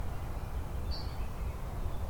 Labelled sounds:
Yellowhammer (Emberiza citrinella)
- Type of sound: call
- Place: Ambazac, Haute-Vienne, Nouvelle-Aquitaine, France
- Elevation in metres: 400
- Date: 2021-04-08 07:00